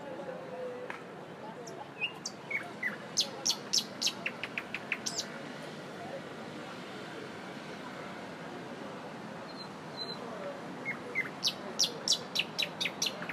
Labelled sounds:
Thrush Nightingale (Luscinia luscinia)
- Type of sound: song